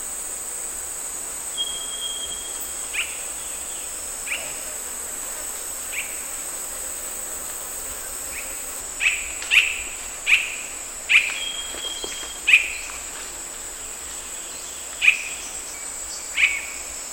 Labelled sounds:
Halmahera Cuckooshrike (Edolisoma parvulum)
- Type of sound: flight call
- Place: Weda, Central Halmahera, North Maluku, Indonesia
- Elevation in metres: 200
- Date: 2013-09-16 15:30
- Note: Bird calling like this from snag then circling out and landing again calling while it flew